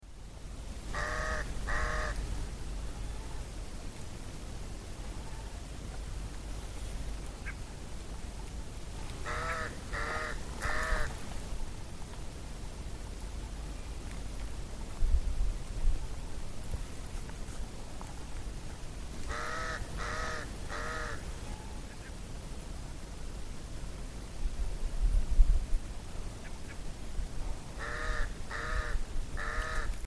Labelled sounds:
Somali Crow (Corvus edithae)
- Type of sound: call
- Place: Sharub area, Somaliland, Somalia
- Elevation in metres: 1075
- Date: 2010-12-11 15:00
- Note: Syn. Dwarf Raven